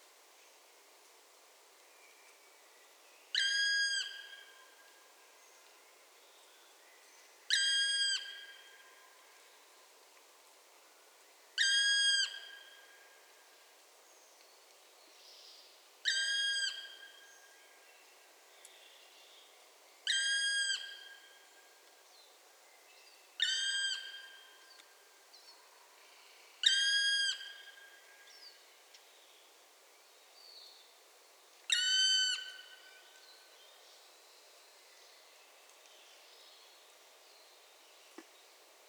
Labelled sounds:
Black Woodpecker (Dryocopus martius)